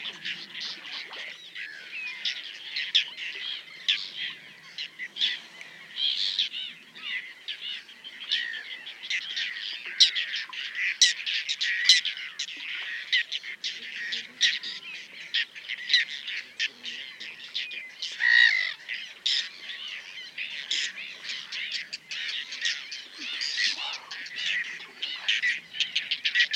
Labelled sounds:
White-winged Tern (Chlidonias leucopterus)
- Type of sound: flight call